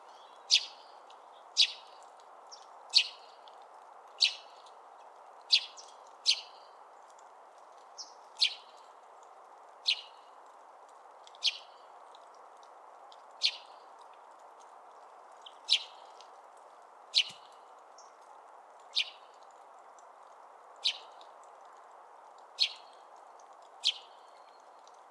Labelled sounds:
Eurasian Tree Sparrow (Passer montanus)
- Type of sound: call
- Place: Baggböle, Umeå, Västerbottens län, Sweden
- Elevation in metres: 10
- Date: 2017-10-28 12:00